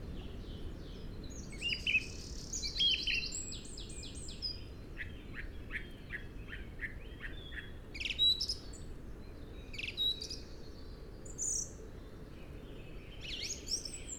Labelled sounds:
Song Thrush (Turdus philomelos)
- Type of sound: song
- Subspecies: clarkei
- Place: Ryedale District, (near West Lutton), North Yorkshire, England, United Kingdom
- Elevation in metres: 100
- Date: 2019-04-08 06:12